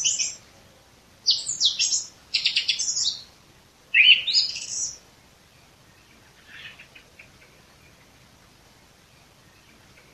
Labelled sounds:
Song Thrush (Turdus philomelos)